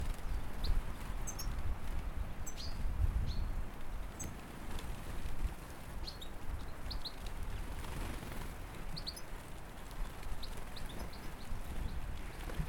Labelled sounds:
European Goldfinch (Carduelis carduelis)
- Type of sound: call
- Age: adult
- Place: Isle of Rum, Scotland, United Kingdom
- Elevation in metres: 10
- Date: 2021-01-31 11:06